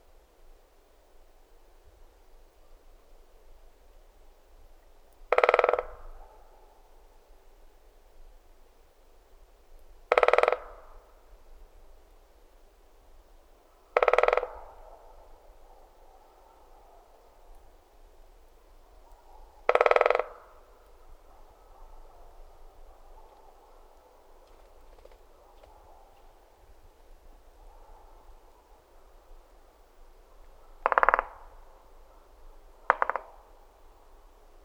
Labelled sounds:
Great Spotted Woodpecker (Dendrocopos major)